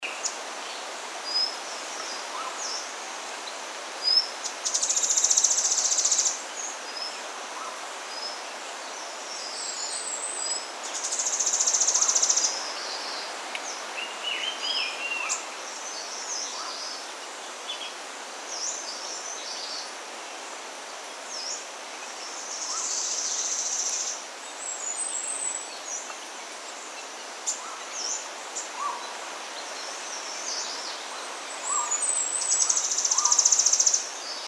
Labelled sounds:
Yellow-billed Nuthatch (Sitta solangiae)
- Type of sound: song
- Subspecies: fortior
- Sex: male
- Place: east of Ho Tuyen Lam Lake, Dalat Plateau, Lam Ha District, Lâm Đồng, Vietnam
- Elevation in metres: 1500
- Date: 2014-03-08 11:08
- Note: Probabaly same bird as XC201066